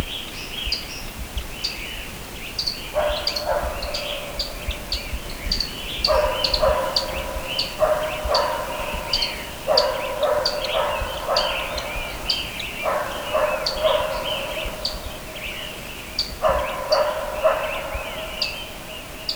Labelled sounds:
White-throated Treerunner (Pygarrhichas albogularis)
- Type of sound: call
- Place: Olmue, Marga Marga, Valparaíso, Chile
- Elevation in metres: 440
- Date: 2023-01-04 07:00